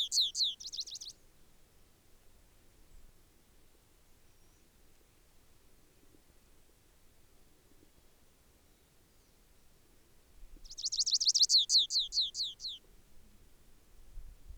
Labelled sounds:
Stripe-tailed Yellow Finch (Sicalis citrina)
- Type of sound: song